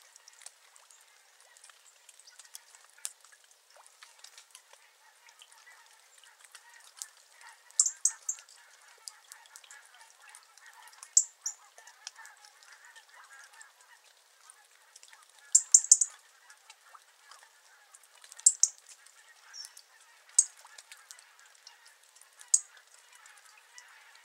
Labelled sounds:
European Robin (Erithacus rubecula)
- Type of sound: call